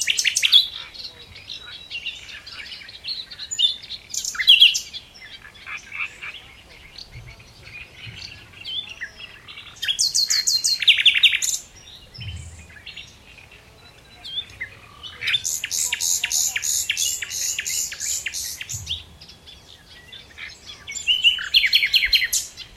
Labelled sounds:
Common Nightingale (Luscinia megarhynchos)
- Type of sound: song